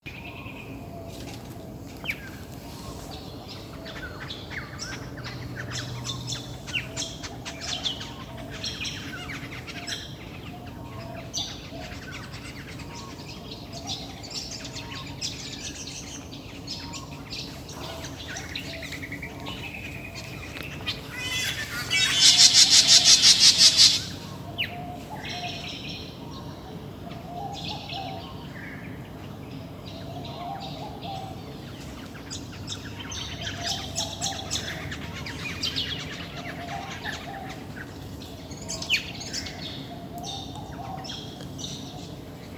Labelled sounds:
Spangled Drongo (Dicrurus bracteatus)
- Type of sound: song
- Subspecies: baileyi
- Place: Charles Darwin University, Darwin Municipality, Northern Territory, Australia
- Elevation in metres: 10
- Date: 2021-04-28 06:56